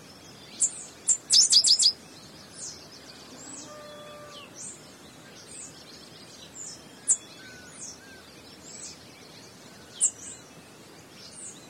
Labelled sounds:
Pale-headed Brushfinch (Atlapetes pallidiceps)
- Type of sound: subsong